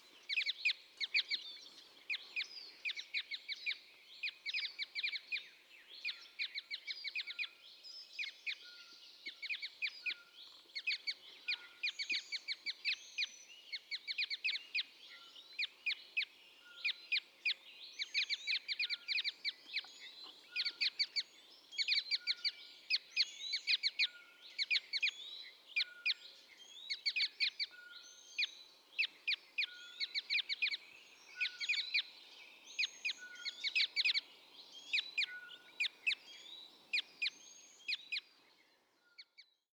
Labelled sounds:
Red Crossbill (Loxia curvirostra)